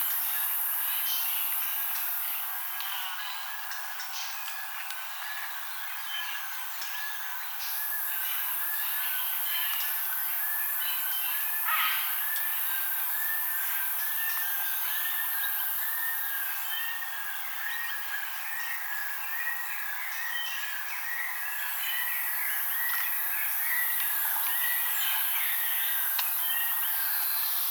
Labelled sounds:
Barred Long-tailed Cuckoo (Cercococcyx montanus)
- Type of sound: song
- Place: Vikongwa camp and general area, Ndundulu, Udzungwa Mts, Tanzania
- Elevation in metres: 1575
- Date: 2018-11-04 15:36